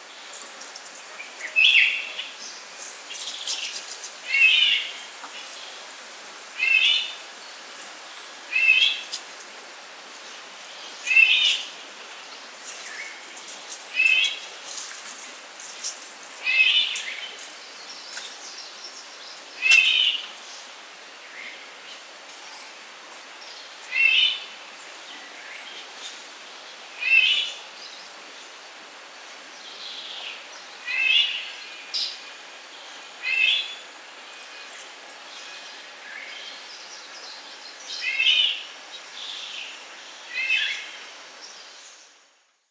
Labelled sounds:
Grey-eyed Bulbul (Iole propinqua)
- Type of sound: call